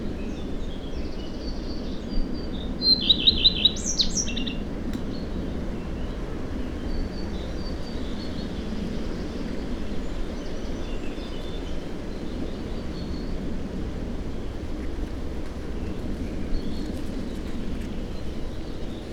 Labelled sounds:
Common Redstart (Phoenicurus phoenicurus)
- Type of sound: song